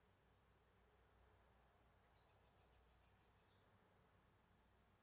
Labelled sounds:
Common Blackbird (Turdus merula)
- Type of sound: alarm call
- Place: Villelongue-de-la-Salanque, Pyrénées-Orientales, Occitanie, France
- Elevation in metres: 10
- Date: 2018-11-02 07:00
- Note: habitat : ville ; quartier résidentiel